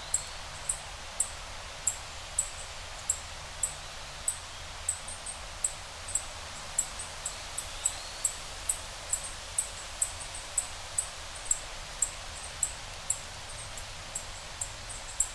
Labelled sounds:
Chipping Sparrow (Spizella passerina)
- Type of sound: alarm call